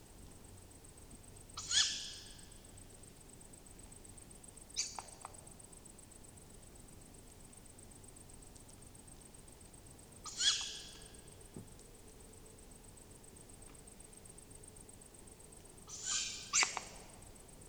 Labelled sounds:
Ural Owl (Strix uralensis)